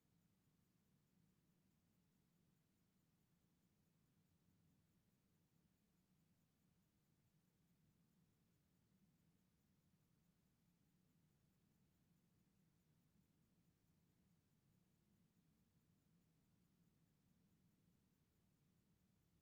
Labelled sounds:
Pholidoptera littoralis
- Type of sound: calling song